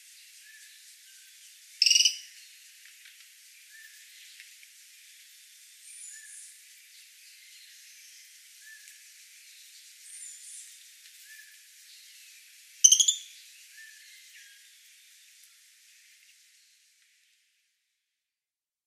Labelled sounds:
Drab-breasted Bamboo Tyrant (Hemitriccus diops)
- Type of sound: call
- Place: Itatiaia National Park - Três Picos trail, Brazil
- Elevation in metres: 1700
- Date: 2015-10-08 08:05